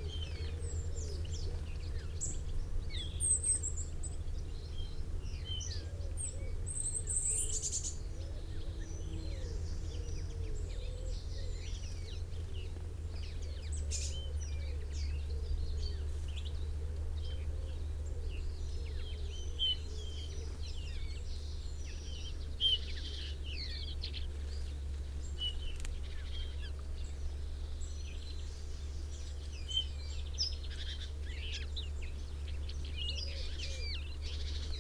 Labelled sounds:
Eurasian Bullfinch (Pyrrhula pyrrhula)
- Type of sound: call